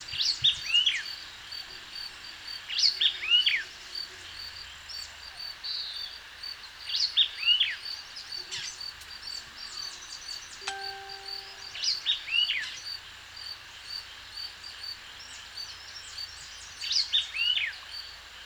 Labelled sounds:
Slaty Vireo (Vireo brevipennis)
- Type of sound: song
- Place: San Pablo Etla, San Pablo Etla, Oaxaca, Mexico
- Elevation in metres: 1700
- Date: 2021-06-06 09:00